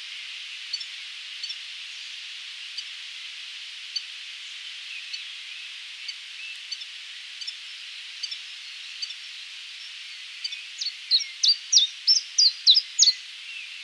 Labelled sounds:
Mountain Chiffchaff (Phylloscopus sindianus)
- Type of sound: song